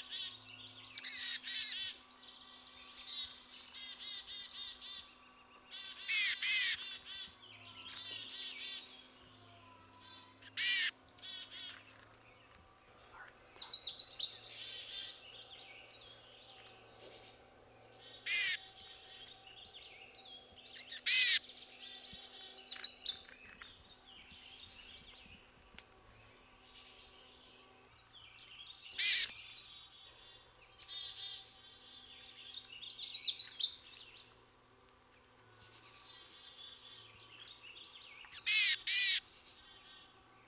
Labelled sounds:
Boreal Chickadee (Poecile hudsonicus)
- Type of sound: call